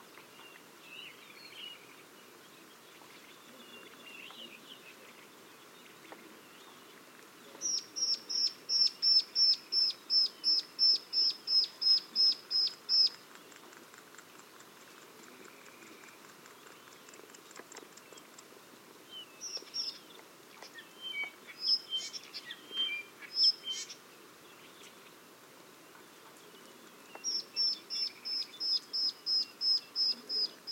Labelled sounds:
Wing-snapping Cisticola (Cisticola ayresii)